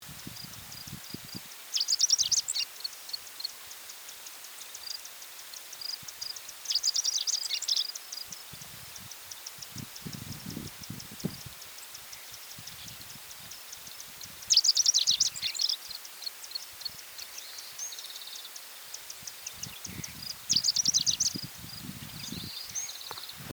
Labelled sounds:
Rufous-crowned Sparrow (Aimophila ruficeps)
- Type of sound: song
- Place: Buenos Aires National Wildlife Refuge, Pima County, Arizona, United States
- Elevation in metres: 1100
- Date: 2019-07-24 09:00
- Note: About 30m away in desert scrub with rocky washes